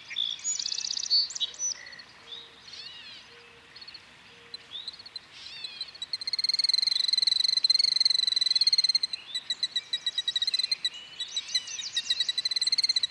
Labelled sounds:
Killdeer (Charadrius vociferus)